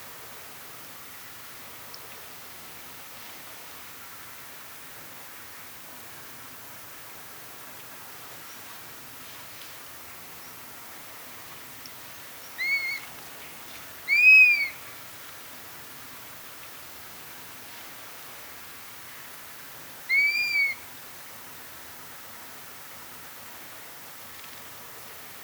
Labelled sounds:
Dusky-capped Flycatcher (Myiarchus tuberculifer)
- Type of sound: call